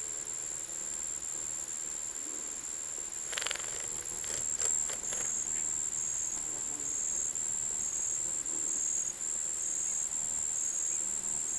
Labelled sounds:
Cock-tailed Tyrant (Alectrurus tricolor)
- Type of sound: call